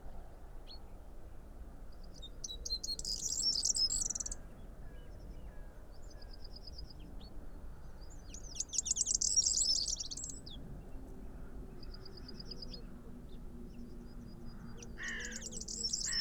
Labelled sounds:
Corn Bunting (Emberiza calandra)
- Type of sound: song
- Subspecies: calandra
- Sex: male
- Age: adult
- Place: Ryedale District (near West Lutton), North Yorkshire, England, United Kingdom
- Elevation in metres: 90
- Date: 2023-03-27 07:14